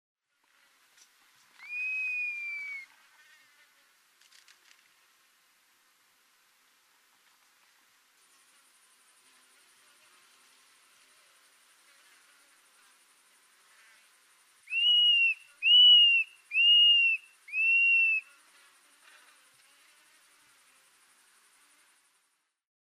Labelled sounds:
Spectacled Tyrannulet (Zimmerius improbus)